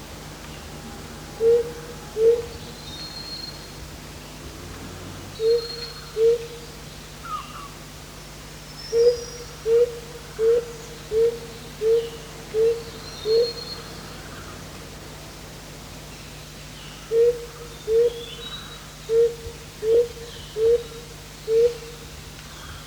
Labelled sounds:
Bare-headed Laughingthrush (Melanocichla calva)
- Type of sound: song